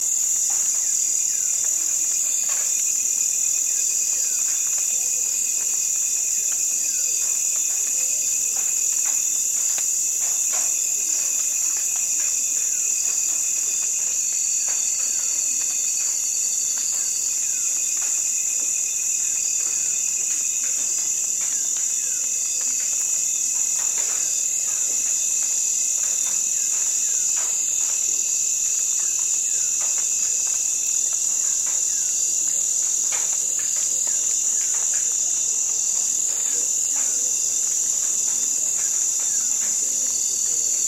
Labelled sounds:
Olive Long-tailed Cuckoo (Cercococcyx olivinus)
- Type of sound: call
- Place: Kakum NP. Entrance, visitors center., Ghana
- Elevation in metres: 140
- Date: 2017-11-23 18:05
- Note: One heard in distance in west, from parking at visitor's center